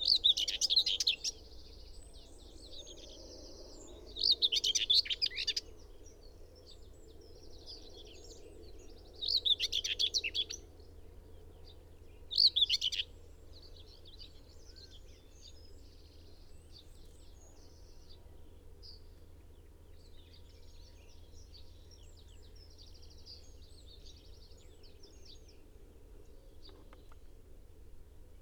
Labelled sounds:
Common Whitethroat (Curruca communis)
- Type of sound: song